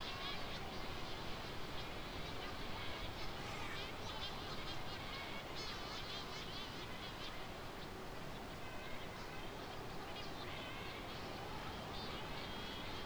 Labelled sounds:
Cory's Shearwater (Calonectris borealis)
- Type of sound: flight call, nocturnal flight call, song
- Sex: female, male
- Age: adult
- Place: Casas da Cascata, Portugal
- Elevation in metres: 70
- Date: 2023-05-20 22:48